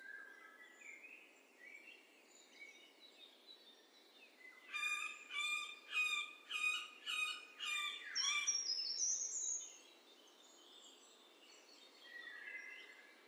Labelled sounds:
Middle Spotted Woodpecker (Dendrocoptes medius)
- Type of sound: song
- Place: Königs Wusterhausen, Tiergarten (near Königs Wusterhausen), Brandenburg, Germany
- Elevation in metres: 40
- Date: 2020-05-01 06:17